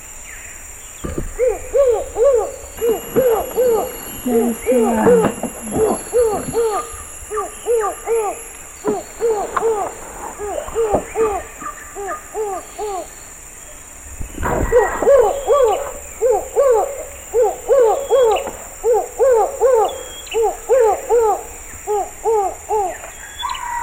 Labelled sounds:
White-crowned Hornbill (Berenicornis comatus)
- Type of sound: call, song
- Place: Lower Kinabatangan River, Sabah, Borneo, Malaysia
- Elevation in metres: 10
- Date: 2015-04-14 16:00